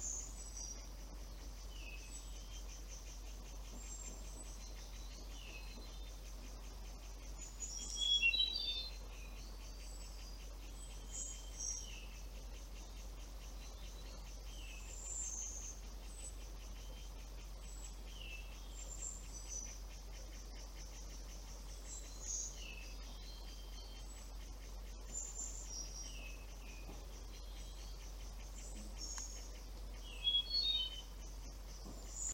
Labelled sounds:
White-tailed Robin (Myiomela leucura)
- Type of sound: call